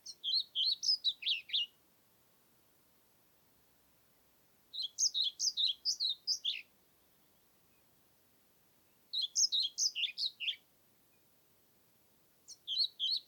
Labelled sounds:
European Pied Flycatcher (Ficedula hypoleuca)
- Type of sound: song